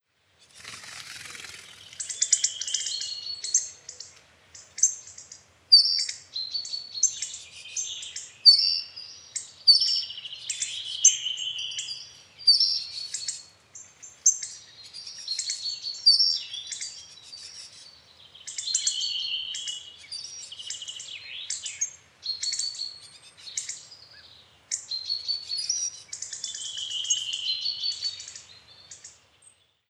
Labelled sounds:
Hawfinch (Coccothraustes coccothraustes)
- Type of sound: call, song
- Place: Umeå stad, Västerbottens län, Sweden
- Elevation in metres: 10
- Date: 2022-05-14 16:30